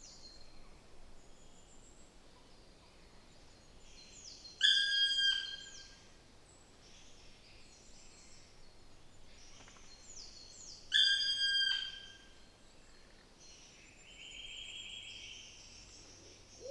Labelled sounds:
Black Woodpecker (Dryocopus martius)